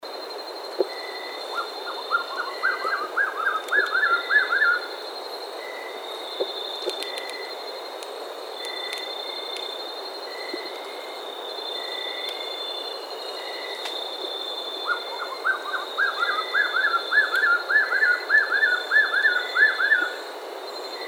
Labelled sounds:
Lyre-tailed Nightjar (Uropsalis lyra)
- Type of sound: song
- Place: Mirador de Kosñipata, Cuzco, Peru
- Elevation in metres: 1700
- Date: 2014-07-15 18:00
- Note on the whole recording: Response to playback from a male as it perched about 3-4m up on dead stick along steep bank above road at landslide